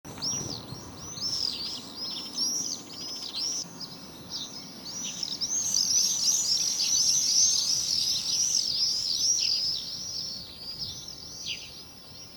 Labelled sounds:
Pallid Swift (Apus pallidus)
- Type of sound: flight call
- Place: Troodos, Limassol, Cyprus
- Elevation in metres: 1700
- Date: 2022-04-28 16:30